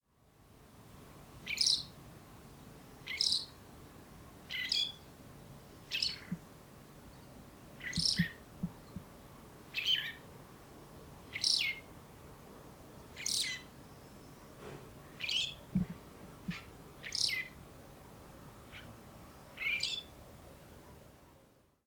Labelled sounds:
Great Grey Shrike (Lanius excubitor)
- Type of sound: song
- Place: Maxorata (near La Oliva), Las Palmas, Canarias, Spain
- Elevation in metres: 220
- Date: 2016-04-19 08:00
- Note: ZOOM H2n